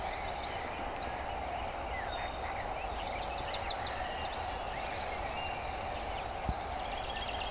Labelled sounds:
Common Grasshopper Warbler (Locustella naevia)
- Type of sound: song
- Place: Petiville, Calvados, Normandie, France
- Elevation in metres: 0
- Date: 2021-04-26 09:30
- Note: 00:02